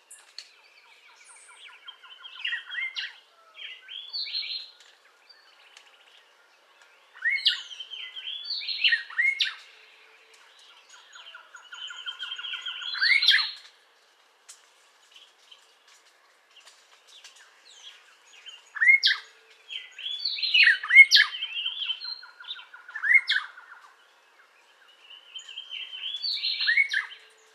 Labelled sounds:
Rosy Thrush-tanager (Rhodinocichla rosea)
- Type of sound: song